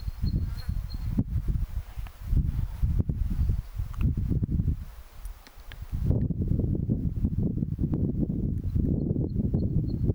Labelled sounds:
Neddicky (Cisticola fulvicapilla)
- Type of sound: call